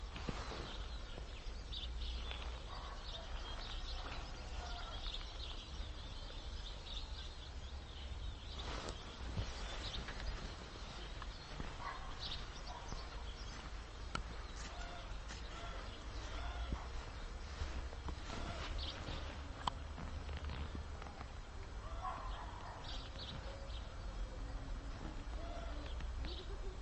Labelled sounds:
House Sparrow (Passer domesticus)
- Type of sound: call, song
- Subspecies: domesticus
- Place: Gmina Kęty (near Kęty), Powiat oświęcimski, Małopolskie, Poland
- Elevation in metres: 280
- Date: 2022-02-25 14:10